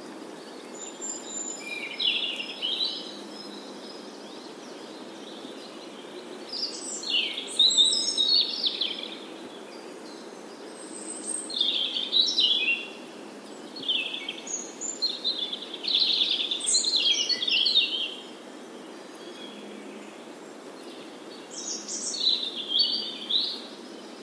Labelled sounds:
European Robin (Erithacus rubecula)
- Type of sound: song